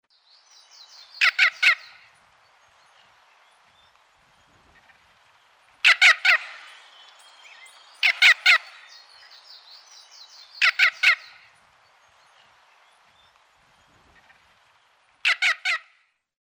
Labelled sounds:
Scaly-naped Amazon (Amazona mercenarius)
- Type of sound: flight call
- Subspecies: canipalliata
- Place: Napo: upper Cordillera de los Huacamayos, Ecuador
- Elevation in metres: 2250